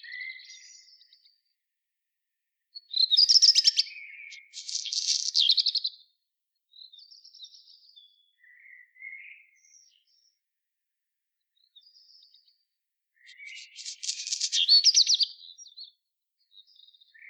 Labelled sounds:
Black Redstart (Phoenicurus ochruros)
- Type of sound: song